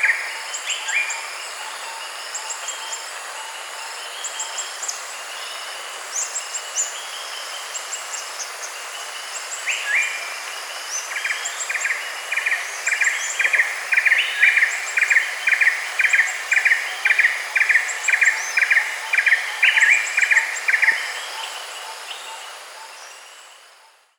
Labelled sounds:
Blue-eared Barbet (Psilopogon duvaucelii)
- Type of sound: song